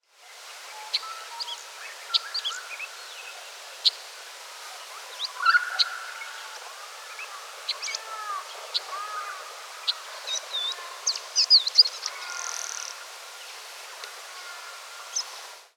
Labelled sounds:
White-backed Swallow (Cheramoeca leucosterna)
- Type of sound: call, song
- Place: The Pilliga, New South Wales, Australia
- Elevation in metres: 320
- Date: 2020-06-27 07:30
- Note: Typical 'chap' calls and other soft calls leading into a single song phrase. A pair were in flight